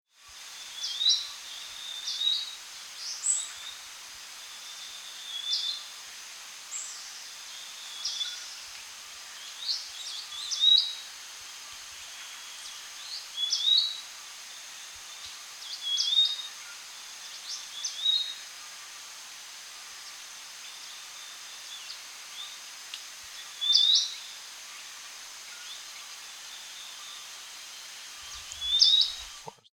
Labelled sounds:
Forest Elaenia (Myiopagis gaimardii)